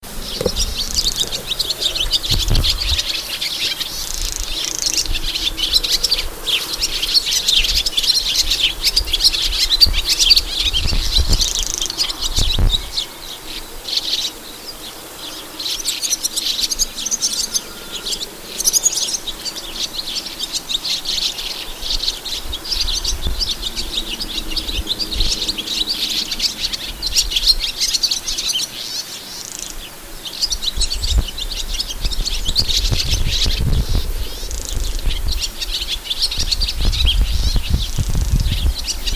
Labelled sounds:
Barn Swallow (Hirundo rustica)
- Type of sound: song
- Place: Stormyrberget, Piteå, Sweden
- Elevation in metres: 30
- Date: 2018-07-20 07:00